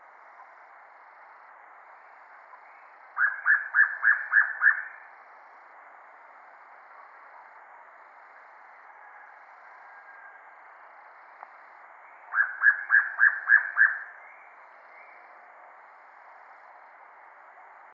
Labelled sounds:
Azure-breasted Pitta (Pitta steerii)